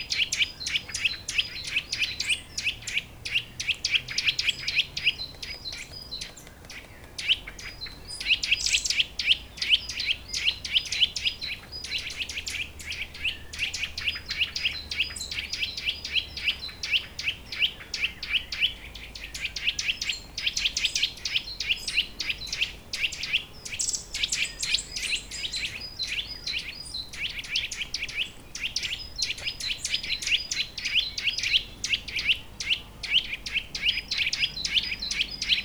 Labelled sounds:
Eurasian Nuthatch (Sitta europaea)
- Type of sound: alarm call